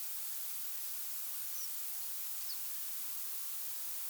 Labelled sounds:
Ortolan Bunting (Emberiza hortulana)
- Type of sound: flight call, nocturnal flight call
- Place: Arnhem, Arnhem, Gelderland, Netherlands
- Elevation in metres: 10
- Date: 2019-08-28 04:21
- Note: first call is a distant Treepipit